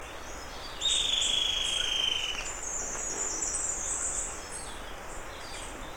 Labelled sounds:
Streak-headed Woodcreeper (Lepidocolaptes souleyetii)
- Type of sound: song
- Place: Yacambu NP, Lara, Venezuela
- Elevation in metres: 1300
- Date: 1996-07-04 14:00
- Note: ID certainty 100%. (Archiv. tape 45 side B track 23 seq. A)